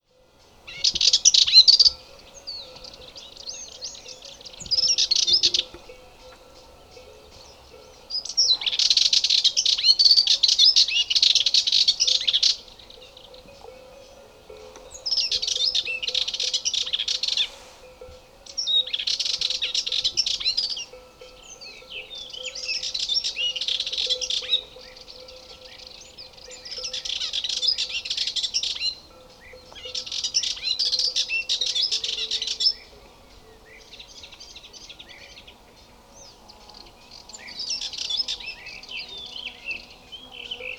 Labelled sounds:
Sardinian Warbler (Curruca melanocephala)
- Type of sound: song
- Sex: male
- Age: adult
- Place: Paludi, Province of Cosenza, Calabria, Italy
- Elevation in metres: 220
- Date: 2022-05-05 09:32